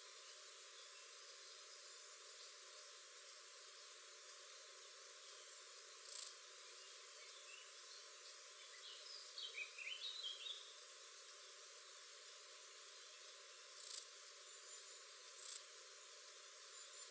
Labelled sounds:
Eurasian Blackcap (Sylvia atricapilla)
- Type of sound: song